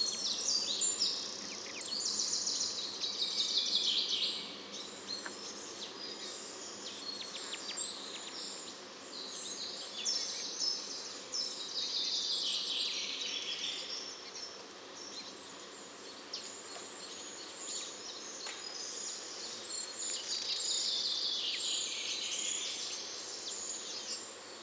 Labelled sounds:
Red Crossbill (Loxia curvirostra)